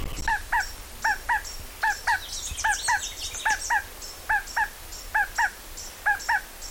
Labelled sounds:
Utcubamba Tapaculo (Scytalopus intermedius)
- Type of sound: song
- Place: Calla Calla pass, Leymebamba, Peru
- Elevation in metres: 3600
- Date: 2014-05-17 07:30